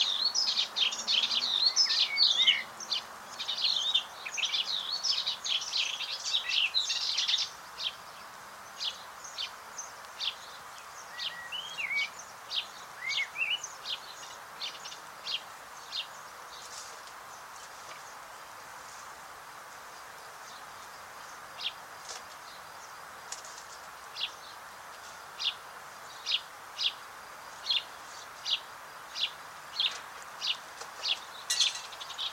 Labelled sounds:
Melodious Warbler (Hippolais polyglotta)
- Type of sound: song